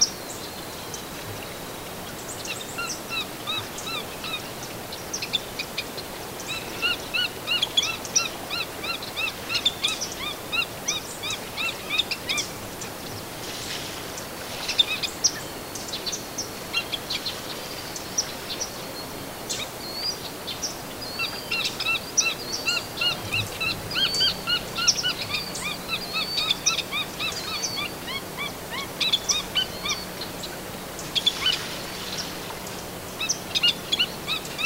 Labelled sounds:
Sora (Porzana carolina)
- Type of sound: call